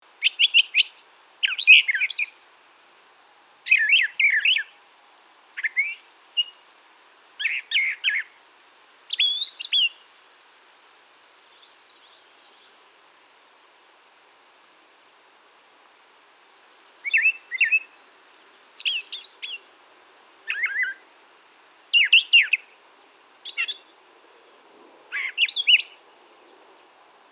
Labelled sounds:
Brown Thrasher (Toxostoma rufum)
- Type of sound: song
- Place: Richardson Nature Center, Hennepin, Minnesota, United States
- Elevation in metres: 260
- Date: 2013-06-02 07:04